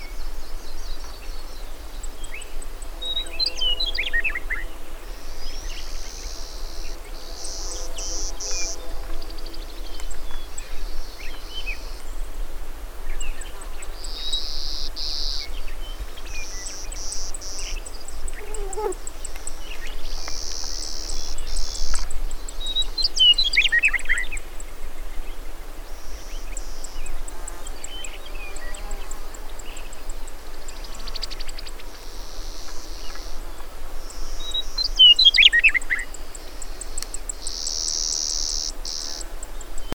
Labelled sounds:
Western Meadowlark (Sturnella neglecta)